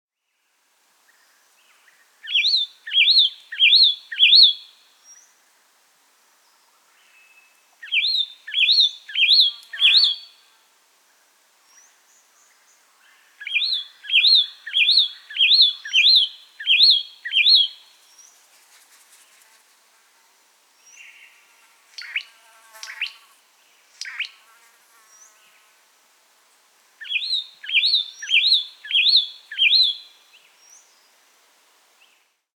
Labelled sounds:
Satin Flycatcher (Myiagra cyanoleuca)
- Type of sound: call, song
- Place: Lune River, Huon Valley Council, Tasmania, Australia
- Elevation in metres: 50
- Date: 2019-11-17 08:30